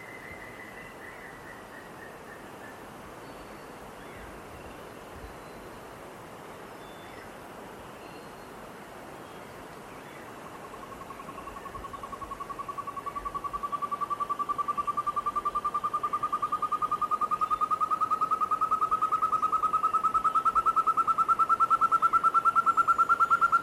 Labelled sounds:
Barred Antthrush (Chamaeza mollissima)
- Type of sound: song